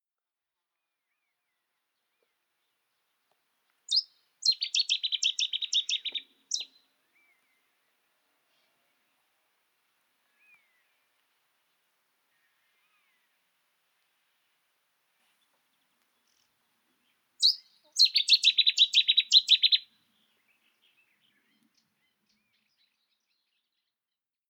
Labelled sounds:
Cetti's Warbler (Cettia cetti)
- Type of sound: song
- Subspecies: cetti
- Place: Burgh-Haamstede, Schouwen-Duiveland, Zeeland, Netherlands
- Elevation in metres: 0
- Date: 2021-05-13 13:32